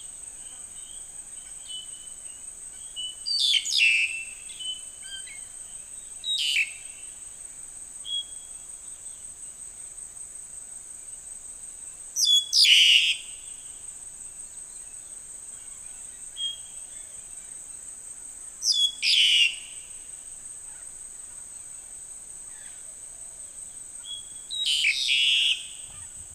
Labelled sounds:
Black-collared Starling (Gracupica nigricollis)
- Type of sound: call